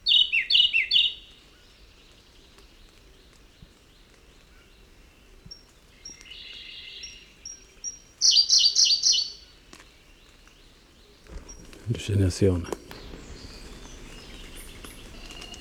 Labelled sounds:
Siberian Blue Robin (Larvivora cyane)
- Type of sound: song